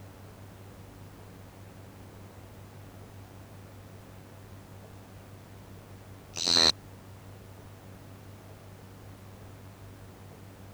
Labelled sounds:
Cyprian Stripe-headed Cricket (Modicogryllus cyprius)
- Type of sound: calling song